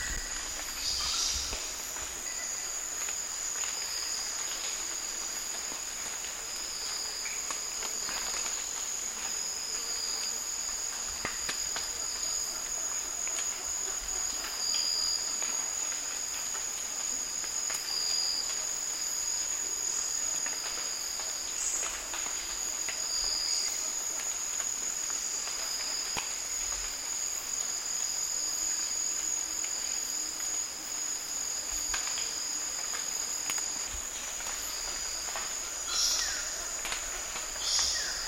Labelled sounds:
Dusky Megapode (Megapodius freycinet)
- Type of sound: alarm call